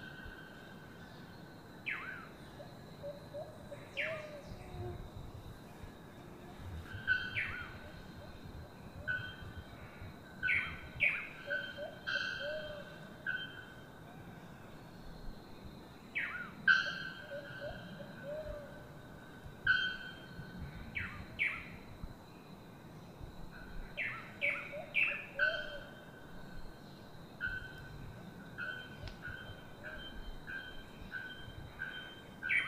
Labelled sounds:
Bare-throated Bellbird (Procnias nudicollis)
- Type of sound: song